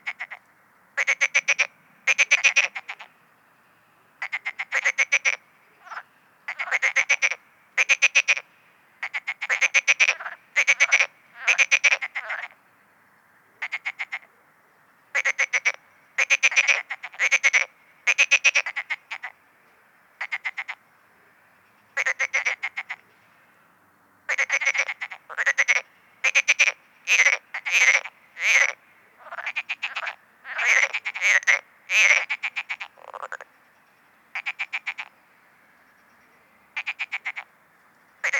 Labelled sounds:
Marsh Frog (Pelophylax ridibundus)
- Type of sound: advertisement call